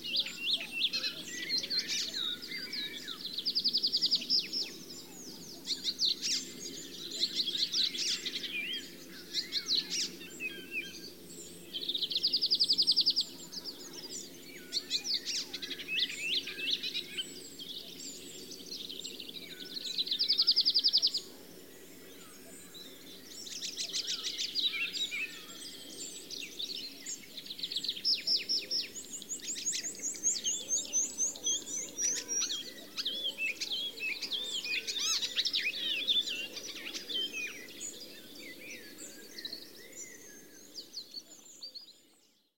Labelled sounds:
Icterine Warbler (Hippolais icterina)
- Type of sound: song